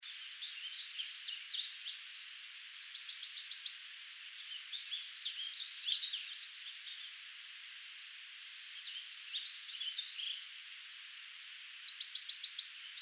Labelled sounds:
Tennessee Warbler (Leiothlypis peregrina)
- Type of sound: song
- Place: Luyben Mainline Access Road, Liard Highway, British Columbia, Canada
- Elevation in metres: 600
- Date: 2014-06-16 11:19
- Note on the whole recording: Individual No 3 recorded here today; singing from a short aspen; one song badly over-recorded